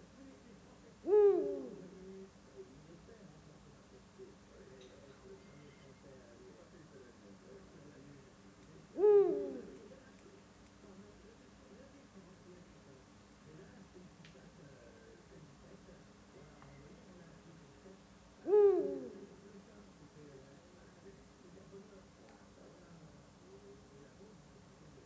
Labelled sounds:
Eurasian Eagle-Owl (Bubo bubo)
- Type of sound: song